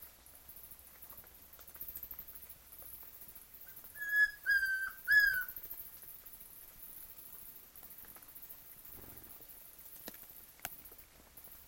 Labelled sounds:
Chestnut-crowned Antpitta (Grallaria ruficapilla)
- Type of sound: song